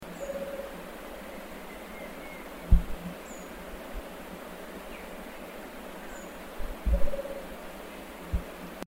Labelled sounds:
Rufous-capped Motmot (Baryphthengus ruficapillus)
- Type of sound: song
- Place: Itararé, São Paulo, Brazil
- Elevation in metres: 750
- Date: 2011-09-02 05:30
- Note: FNJV 29548 - Casa da Floresta